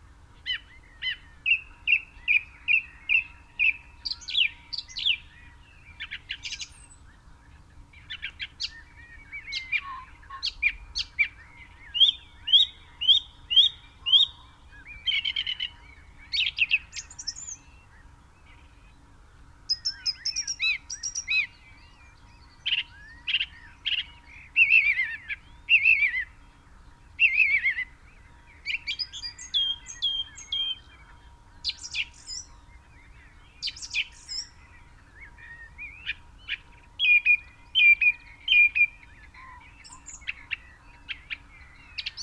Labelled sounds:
Song Thrush (Turdus philomelos)
- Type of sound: song